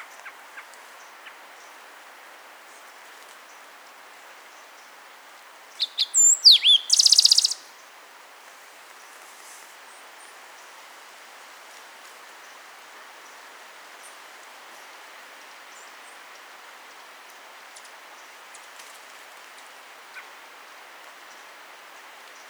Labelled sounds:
Collared Towhee (Pipilo ocai)
- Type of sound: song